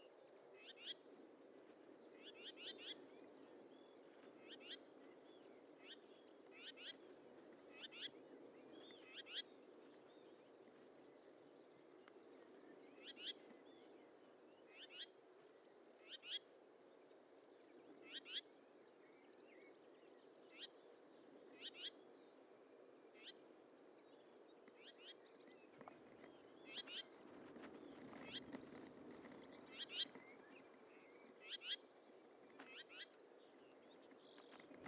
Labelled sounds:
Common Whitethroat (Curruca communis)